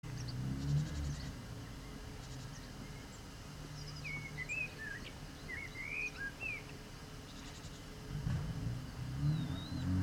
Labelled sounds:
Dunnock (Prunella modularis)
- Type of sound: flight call
- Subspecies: obscura
- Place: Cəngəmiran, Lerik, Ardabil Province, Azerbaijan
- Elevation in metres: 1100
- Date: 2019-04-04 07:00